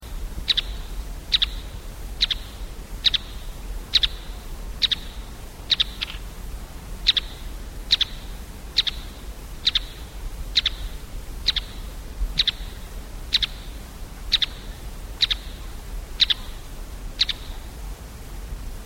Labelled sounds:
Zimmer's Tapaculo (Scytalopus zimmeri)
- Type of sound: song
- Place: Cerro Alto de Minas (camp), Tariquia, Tarija, Bolivia
- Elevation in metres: 3050
- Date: 1992-10-17